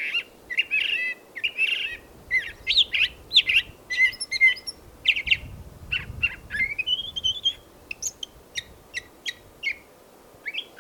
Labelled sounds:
Crissal Thrasher (Toxostoma crissale)
- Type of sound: song